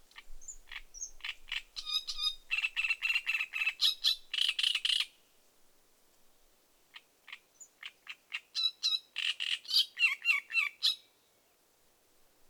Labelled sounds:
Great Reed Warbler (Acrocephalus arundinaceus)
- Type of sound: song